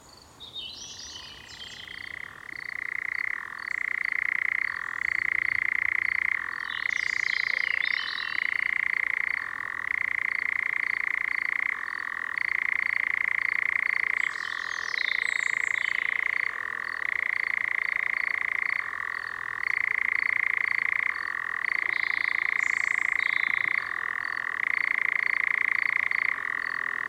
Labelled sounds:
European Nightjar (Caprimulgus europaeus)
- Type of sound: song
- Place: Jullouville, Manche, Normandie, France
- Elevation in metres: 100
- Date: 2022-06-15 23:00